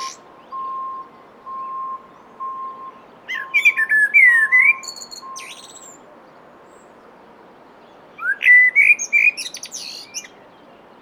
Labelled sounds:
Common Blackbird (Turdus merula)
- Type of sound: song